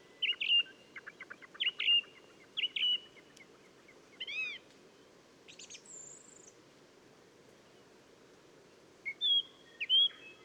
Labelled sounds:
Song Thrush (Turdus philomelos)
- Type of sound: song